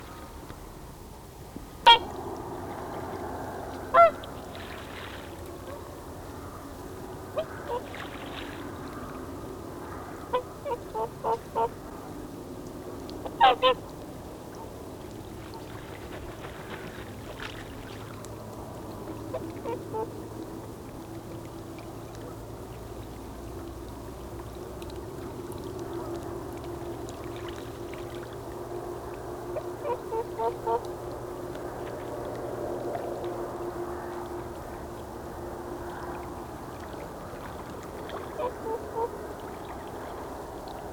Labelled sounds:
Whooper Swan (Cygnus cygnus)
- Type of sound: call
- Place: Fairburn Ings, North Yorkshire, England, United Kingdom
- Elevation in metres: 10
- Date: 1995-12-26